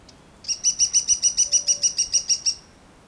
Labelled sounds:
Lesser Spotted Woodpecker (Dryobates minor)
- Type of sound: alarm call
- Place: Luz (near Luz (Luz de Tavira)), Tavira, Faro, Portugal
- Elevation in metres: 20
- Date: 2020-01-17 16:33